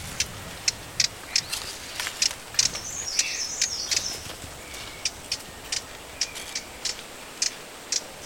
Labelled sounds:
Aberrant Bush Warbler (Horornis flavolivaceus)
- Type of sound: call
- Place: Doi Lang, Fang District, Chiang Mai, Thailand
- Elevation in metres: 1600
- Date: 2014-02-26 08:30
- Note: One close to ground in grass and herbage along edge of road. Open evergreen slope at 1650m